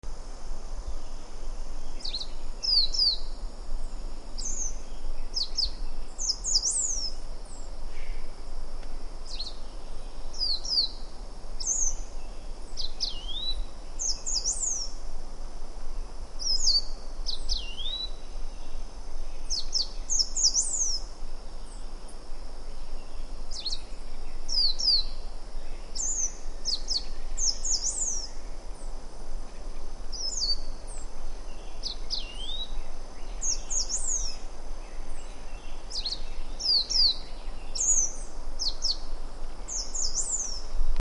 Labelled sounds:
White-naped Brushfinch (Atlapetes albinucha)
- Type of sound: song
- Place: Lagos de Montebello, Lago Pojoj entrance road, Mexico
- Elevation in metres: 1500
- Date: 2007-06-16 08:00